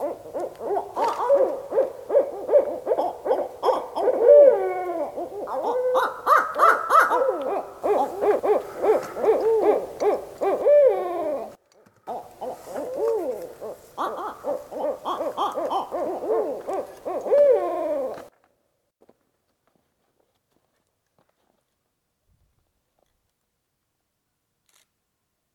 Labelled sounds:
Barred Owl (Strix varia)
- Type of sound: call, duet
- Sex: female, male
- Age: adult
- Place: Wyalusing boat ramp (near Prairie du Chien), Crawford County, Wisconsin, United States
- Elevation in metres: 190
- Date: 2019-04-13 23:59
- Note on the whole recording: Recordist trimmed ends and equipment set up sounds. Lowland riverside forest, spring high water at confluence of Wisconsin and Mississippi rivers. BDOW duet, elevation ~ 6 to 12 meters. Equipment: Sony ICD-AX412